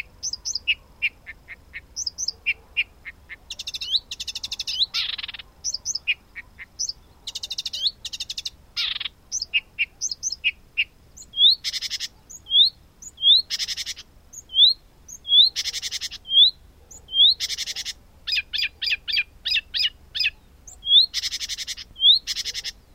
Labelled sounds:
Blyth's Reed Warbler (Acrocephalus dumetorum)
- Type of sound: song